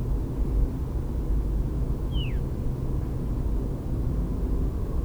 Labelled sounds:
Veery (Catharus fuscescens)
- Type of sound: nocturnal flight call
- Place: Elkins Park, PA, United States
- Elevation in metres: 60
- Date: 2012-05-13 01:48